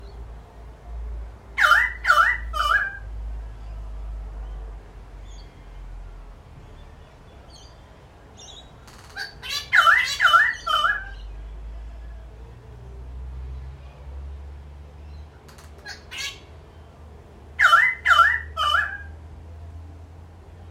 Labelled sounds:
Pied Currawong (Strepera graculina)
- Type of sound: song
- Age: adult
- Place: Coburg, Moreland City, Victoria, Australia
- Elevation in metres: 60
- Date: 2022-11-26 11:00
- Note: A bird calling several times from trees in a suburban park